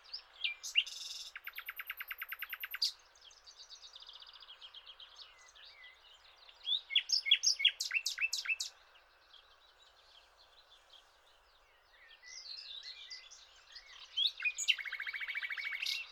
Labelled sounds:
Common Nightingale (Luscinia megarhynchos)